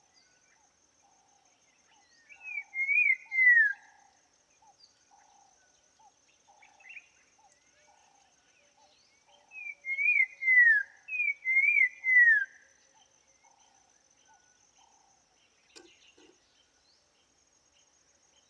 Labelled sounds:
Black-crowned Tchagra (Tchagra senegalus)
- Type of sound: song